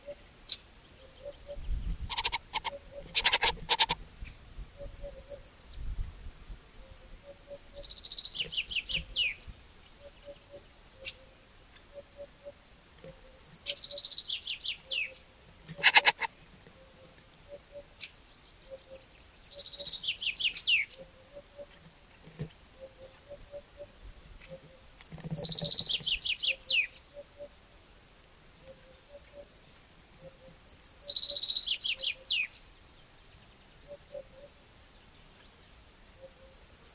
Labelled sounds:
Middle Spotted Woodpecker (Dendrocoptes medius)
- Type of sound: begging call